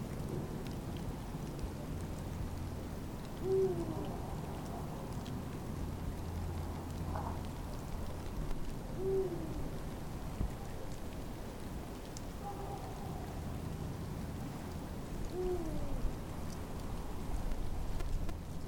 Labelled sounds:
Eurasian Eagle-Owl (Bubo bubo)
- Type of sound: song